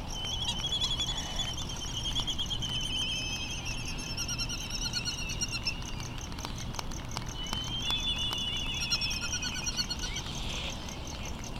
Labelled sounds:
Laysan Albatross (Phoebastria immutabilis)